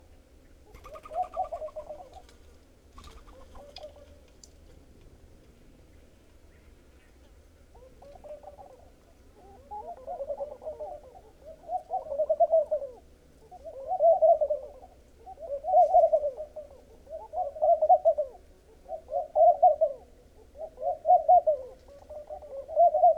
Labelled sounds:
Laughing Dove (Spilopelia senegalensis)
- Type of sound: song
- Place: Dhofar Governorate, Oman
- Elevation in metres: 440
- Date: 2018-11-20 08:53